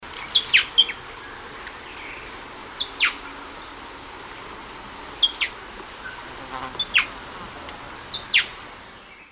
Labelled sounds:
Marsh Antwren (Formicivora acutirostris)
- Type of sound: call
- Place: Baía de Guaratuba. Rio São João, Brazil
- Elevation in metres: 0
- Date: 2002-08-28 14:10
- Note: Rio Sao Joao, c.15 km inland from mouth of bay. Trail through low coastal white sand forest. End of a series of natural calls by a pair in long grass in a small open area. This is Call A in our DVD-ROM 'Birds of Brazil'